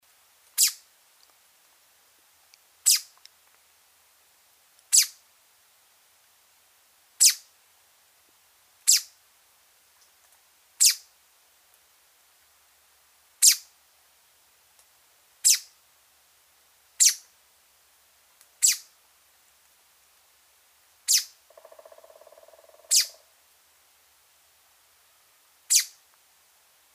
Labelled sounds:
Slender Antbird (Rhopornis ardesiacus)
- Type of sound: call
- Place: Boa Nova dry forest, Bahia, Brazil
- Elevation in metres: 950
- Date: 2011-08-04